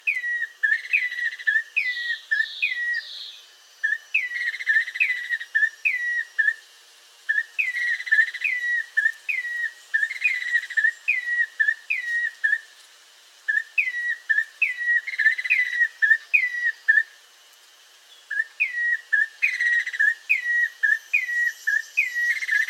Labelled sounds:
Rufous-tailed Tailorbird (Orthotomus sericeus)
- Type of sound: duet, song
- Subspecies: hesperius
- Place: Gunung Kijang trail, Bintan Regency, Riau Islands, Indonesia
- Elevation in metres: 30
- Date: 2024-04-07 11:30